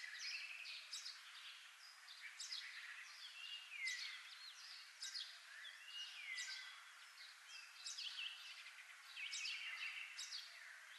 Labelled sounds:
Eurasian Tree Sparrow (Passer montanus)